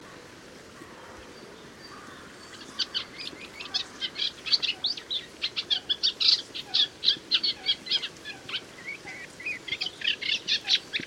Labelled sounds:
Moustached Warbler (Acrocephalus melanopogon)
- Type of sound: song
- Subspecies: major
- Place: Golaten, Laupen, Bern, Switzerland
- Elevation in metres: 460
- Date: 2017-02-25 09:30